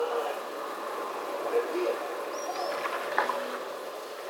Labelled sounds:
Common Sandpiper (Actitis hypoleucos)
- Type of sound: nocturnal flight call
- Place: Ventnor, Isle of Wight, England, United Kingdom
- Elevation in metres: 100
- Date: 2022-08-15 01:30